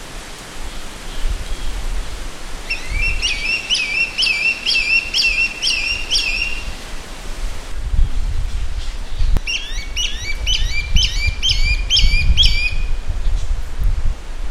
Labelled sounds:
Dusky Broadbill (Corydon sumatranus)
- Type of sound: call
- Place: KM 16-18, Kaengkrachan NP, Thailand
- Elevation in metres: 380
- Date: 2015-02-05 09:30